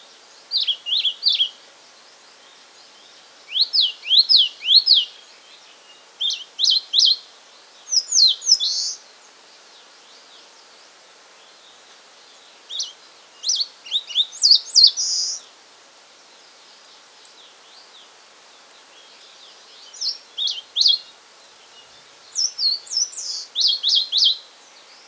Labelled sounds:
Eastern Crowned Warbler (Phylloscopus coronatus)
- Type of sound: song